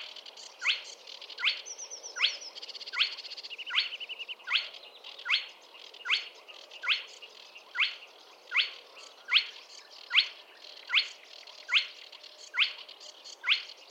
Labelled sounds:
Spotted Crake (Porzana porzana)